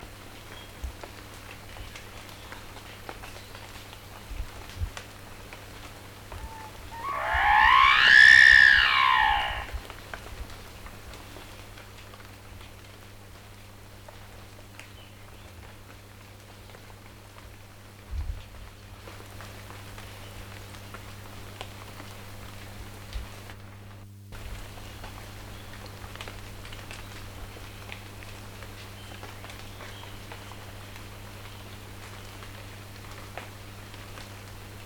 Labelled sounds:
Wattled Guan (Aburria aburri)
- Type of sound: song
- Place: Yanayacu Biological Station, Cosanga Valley, Ecuador
- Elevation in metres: 1500
- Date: 2003-03-19 04:45
- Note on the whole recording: Perch height ? m. Distance to mike: 40 m. two calls by single bird after playback of single call. Habitat: Montane forest (>1000 m asl). Ref: BOL02B145